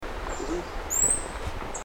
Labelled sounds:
Orange-breasted Fruiteater (Pipreola jucunda)
- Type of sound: song
- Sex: male
- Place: Distrito Metropolitano de Quito, Pichincha, Ecuador
- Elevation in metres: 1900
- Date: 2014-07-08 09:30